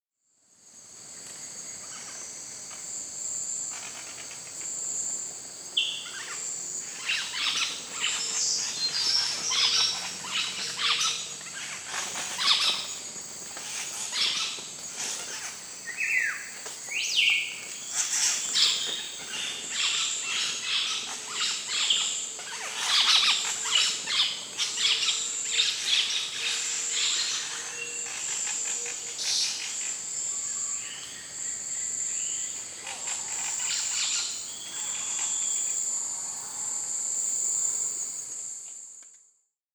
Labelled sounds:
Black-faced Monarch (Monarcha melanopsis)
- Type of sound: call, song
- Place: Julatten, Mareeba Shire, Queensland, Australia
- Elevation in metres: 460
- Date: 2020-01-14 08:30
- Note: Squeaky chattering and whistles from two birds interacting